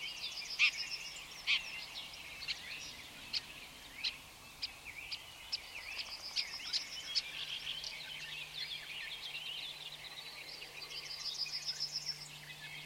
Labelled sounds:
Red-backed Shrike (Lanius collurio)